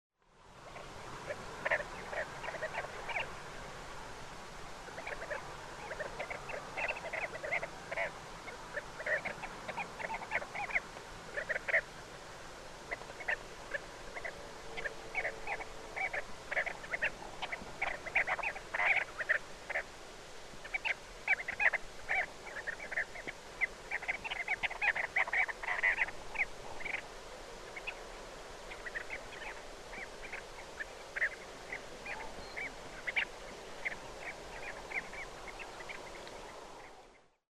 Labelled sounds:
Chestnut-bellied Sandgrouse (Pterocles exustus)
- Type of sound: flight call
- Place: As Salutiyat, Al Wusta Governorate, Oman
- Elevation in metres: 50
- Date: 2023-01-22 09:00